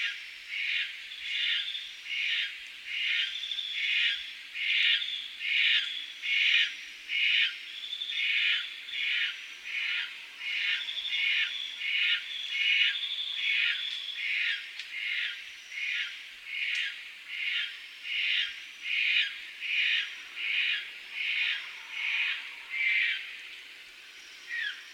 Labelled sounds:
Eastern Barn Owl (Tyto javanica)
- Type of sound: call